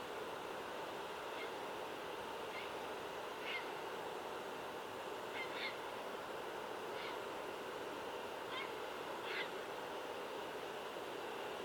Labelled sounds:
Grey Heron (Ardea cinerea)
- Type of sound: nocturnal flight call
- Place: Great Britain (near Allesley), West Midlands, England, United Kingdom
- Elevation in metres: 100
- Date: 2021-10-28 06:33